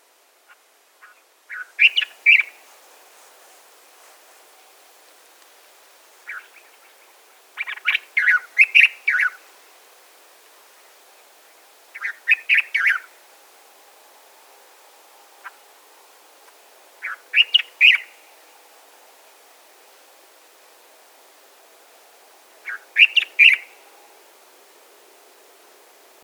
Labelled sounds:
White-spectacled Bulbul (Pycnonotus xanthopygos)
- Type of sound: song